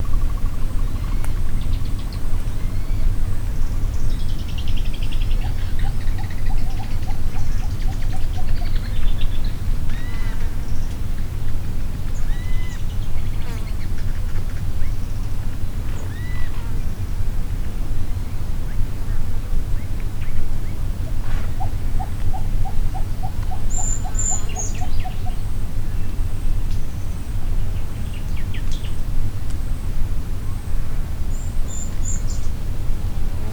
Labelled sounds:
Common Newtonia (Newtonia brunneicauda)
- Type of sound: subsong
- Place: Amoronjia-Orangéa, Antsiranana Urban, Antsiranana Province, Madagascar
- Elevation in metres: 70
- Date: 2021-02-27 17:25